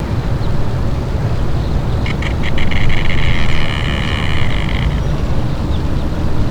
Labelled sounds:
Anhinga (Anhinga anhinga)
- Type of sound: call
- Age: adult
- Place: Fort Myers, Lee County, Florida, United States
- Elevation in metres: 0
- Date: 2021-12-30 10:00
- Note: A second Anhinga called from a distance and the Anhinga in front of me responded with this call. The Anhinga was on a small bare tree growing in the water. There were many other birds in the area, including many Boat-tailed Grackles, several species of warblers, some Blue-Gray Gnatcatchers, a Loggerhead Shrike, White Ibis, and Common Gallinules. The Anhinga had its wings folded (it was not drying them)